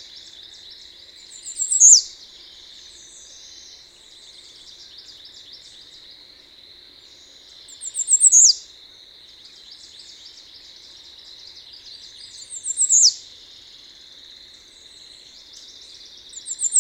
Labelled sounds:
American Redstart (Setophaga ruticilla)
- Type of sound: song